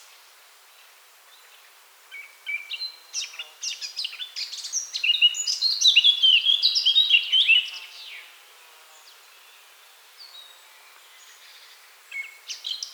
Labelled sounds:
Eurasian Blackcap (Sylvia atricapilla)
- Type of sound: song